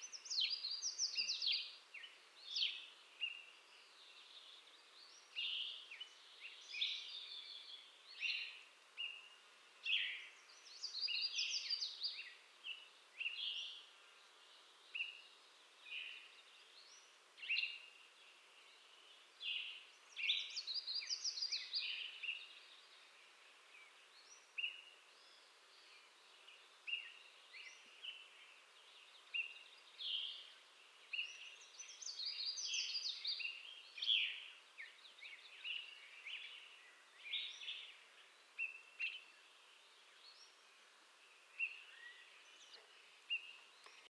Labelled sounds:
Greater Pewee (Contopus pertinax)
- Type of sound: call